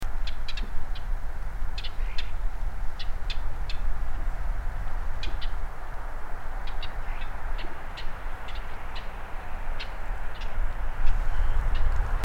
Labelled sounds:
Brewer's Blackbird (Euphagus cyanocephalus)
- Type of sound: flight call
- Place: Vantreight Bulb Fields, Central Saanich, Vancouver Island, BC, Canada
- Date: 2013-01-06 15:51